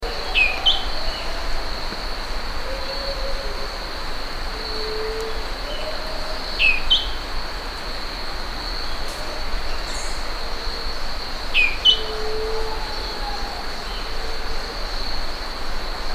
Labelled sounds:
Dwarf Tyrant-Manakin (Tyranneutes stolzmanni)
- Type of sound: song
- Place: Taquaruçu, Palmas, Tocantins, Brazil
- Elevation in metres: 480
- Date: 2013-09-28 09:58
- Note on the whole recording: Recorded in a slope forest near Taquaruçuzinho stream